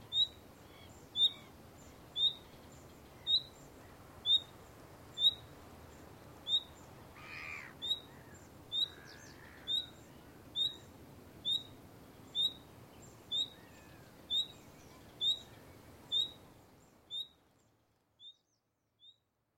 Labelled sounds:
Common Nightingale (Luscinia megarhynchos)
- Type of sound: call
- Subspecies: megarhynchos
- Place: Baisse de cinq cent Francs, Camargue (Bouches du Rhône), France
- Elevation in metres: 0
- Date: 2017-06-24 10:00
- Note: Oiseau très visible, émettant ce cri (d'alarme?) pendant de longues minutes